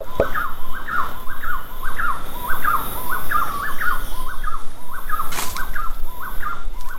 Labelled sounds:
Chestnut Wood Quail (Odontophorus hyperythrus)
- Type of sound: song
- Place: AICA La Patasola, Vereda Boquía, Salento, Quindio, Colombia
- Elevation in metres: 2300
- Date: 2012-07-22 07:30
- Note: Ref OHM100c. Group not seen. Singing inside the forest. About 70m to mic. Montane Forest